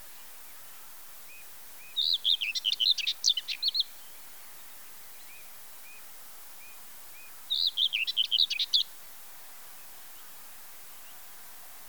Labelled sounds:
Common Whitethroat (Curruca communis)
- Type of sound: song